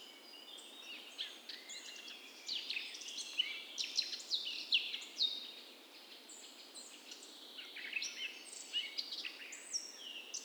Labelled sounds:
Eurasian Blackcap (Sylvia atricapilla)